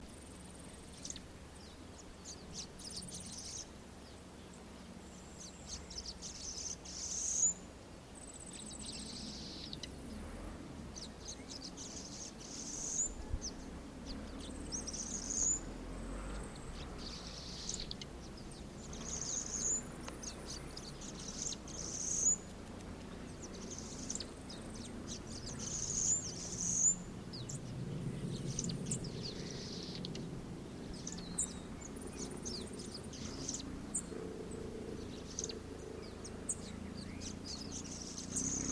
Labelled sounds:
Blue-and-white Swallow (Pygochelidon cyanoleuca)
- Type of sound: song
- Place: San Pedro de los Milagros, Antioquia, Colombia
- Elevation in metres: 2600
- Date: 2015-11-16 10:00
- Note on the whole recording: Vocalizacion de tres individuos en la cual dos parecian sostener una conversacion. Cercano a carretera. La grabacion no fue modificada